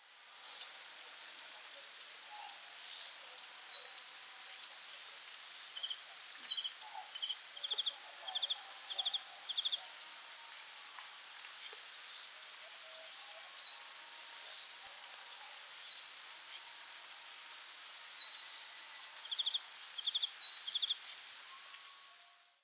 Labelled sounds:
Grey Bush Chat (Saxicola ferreus)
- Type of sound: call
- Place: Boun Neua SW, Phongsaly, Laos
- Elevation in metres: 950
- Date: 2023-11-27 06:45